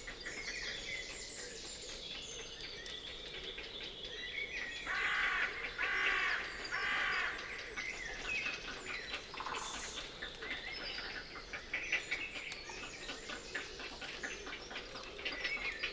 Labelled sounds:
Grey Heron (Ardea cinerea)